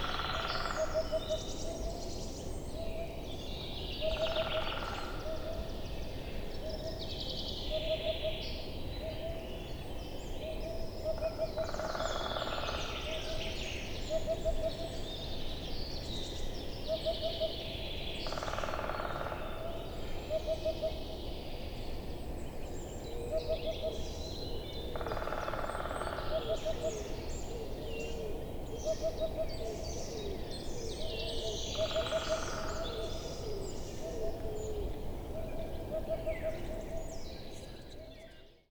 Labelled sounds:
Eurasian Hoopoe (Upupa epops)